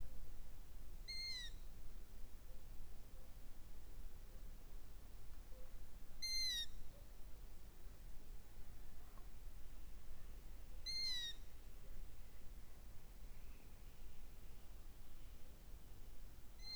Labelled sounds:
Long-eared Owl (Asio otus)
- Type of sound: begging call, hatchling or nestling
- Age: juvenile, nestling
- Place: Quinta da Vinagreira, Angra do Heroísmo, Açores, Portugal
- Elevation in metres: 120
- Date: 2022-07-14 01:44